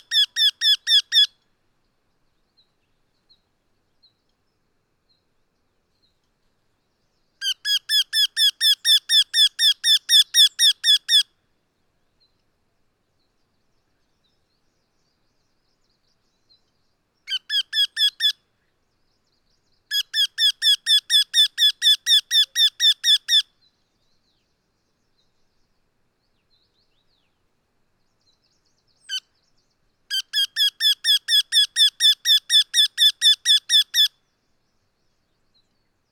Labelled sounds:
Eurasian Wryneck (Jynx torquilla)
- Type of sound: song